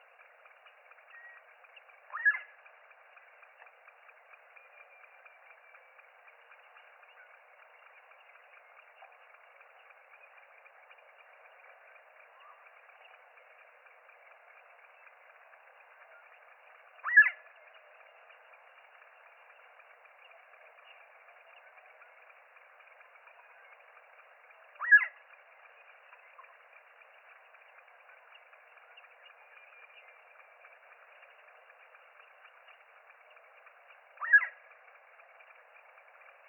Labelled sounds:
Elegant Quail (Callipepla douglasii)
- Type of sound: song